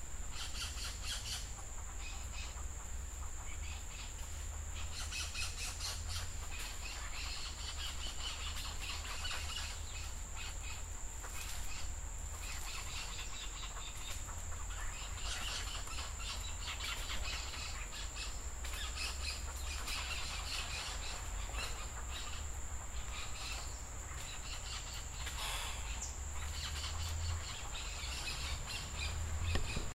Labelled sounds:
Greater Ani (Crotophaga major)
- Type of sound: call
- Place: San Onofre, Sucre, Colombia
- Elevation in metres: 200
- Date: 2017-01-21 16:10
- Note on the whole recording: Grupo. Adultos y jóvenes en vegetación riparia (ojos de los individuos tanto oscuros como claros)